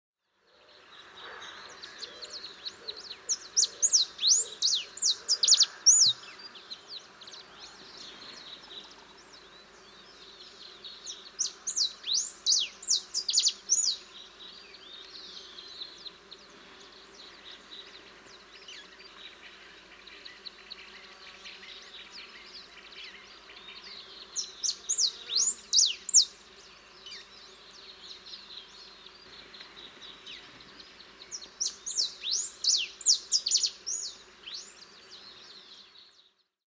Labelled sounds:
Ringed Warbling Finch (Microspingus torquatus)